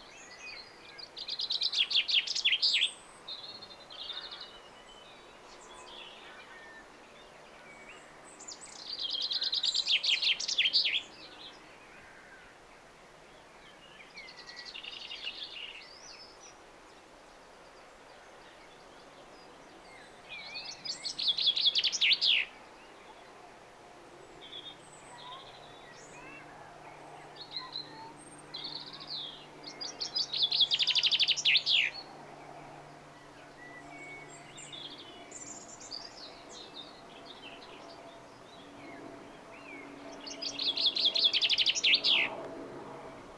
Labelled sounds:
Common Chaffinch (Fringilla coelebs)
- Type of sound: song